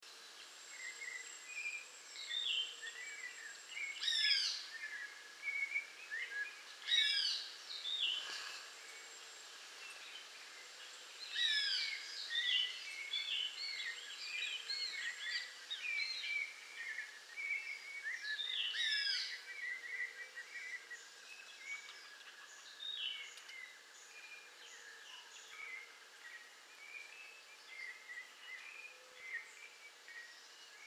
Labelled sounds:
Hauxwell's Thrush (Turdus hauxwelli)
- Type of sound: call, song
- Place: Puerto Ballivian, Trinidad, Bolivia
- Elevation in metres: 150
- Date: 2021-11-11 09:14